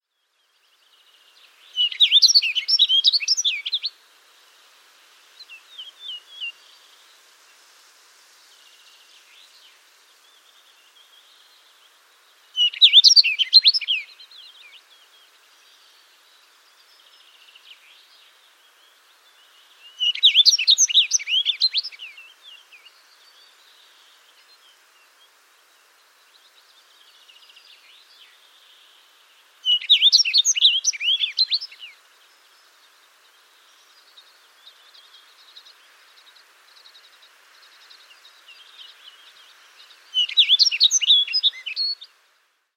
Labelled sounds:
Rustic Bunting (Emberiza rustica)
- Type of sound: song
- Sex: male
- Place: Kolari, Tunturi Lapland, Lapland, Finland
- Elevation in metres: 180
- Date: 2017-06-19 05:00